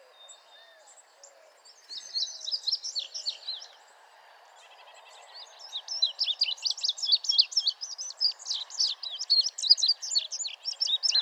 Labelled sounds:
Varied Bunting (Passerina versicolor)
- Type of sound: call, song
- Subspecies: dickeyae
- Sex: female, male
- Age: juvenile
- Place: Portal, Arizona, United States
- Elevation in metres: 1400
- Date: 2022-06-09 07:27
- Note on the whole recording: chips by a female-plumaged Varied Bunting different from the singing bird; singing bird not seen actually singing, based on naked-eye views of the two buntings present, it is a one-year-old male Varied Bunting (i.e., singing brown female-plumaged bird); singing from low inside 2 m mequites; interval shortened at 6:20, presumably the same bird, in a different location 40 m away, singing from a tall Alligator Juniper closer to the stream; shortened at 8:01 from 0800 hours from the original location, still not seen actually singing, always singing from concealed interior perches; shortened at 9:08; "juvenile" checked on the form is intended as "subadult" or "immature"; "female" could be uncertain but one cannot check male and uncertain at the same time, and if a female calling, it could be an adult, animal seen is both yes and no!, etc